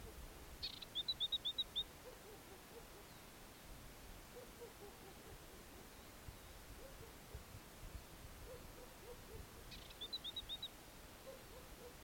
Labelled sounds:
Asian Desert Warbler (Curruca nana)
- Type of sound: call, song
- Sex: male
- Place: Judah, Al Ahsa, Eastern Province, Saudi Arabia
- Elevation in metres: 170
- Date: 2020-12-04 07:00
- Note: According to HBW/Birds of the World, the song often starts with rattle followed by a fluting warble terminating with a whistle. This sounds as described minus a whistle at the end